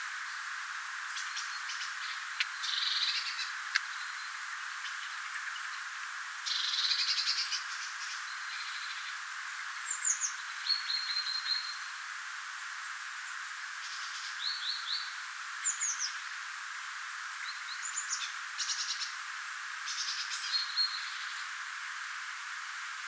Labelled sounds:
Great Tit (Parus major)
- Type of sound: call